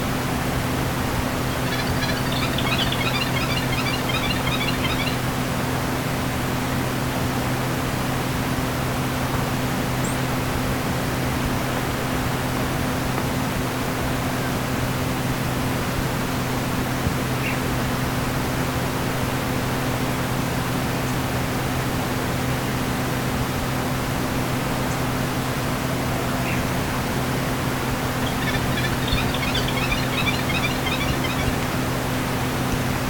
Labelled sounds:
Scarlet-bellied Mountain Tanager (Anisognathus igniventris)
- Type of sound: call, song
- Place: Reserva Pasachoa, Pichincha, Ecuador
- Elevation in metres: 3250
- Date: 1991-02-17